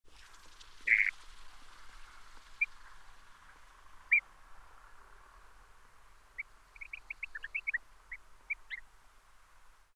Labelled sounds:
Eurasian Dotterel (Charadrius morinellus)
- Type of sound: flight call
- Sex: female, male
- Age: juvenile
- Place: Bielsk Podlaski (near Rakowicze, Hajnówka County), Hajnówka County, Podlaskie Voivodeship, Poland
- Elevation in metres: 160
- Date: 2014-08-23 15:00
- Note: Twelve birds taking off